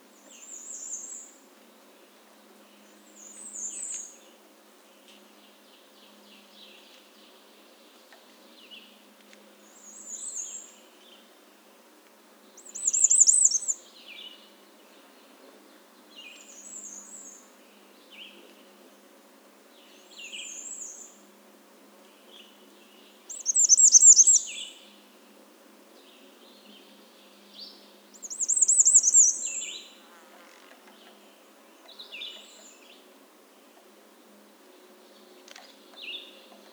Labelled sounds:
Bay-breasted Warbler (Setophaga castanea)
- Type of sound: song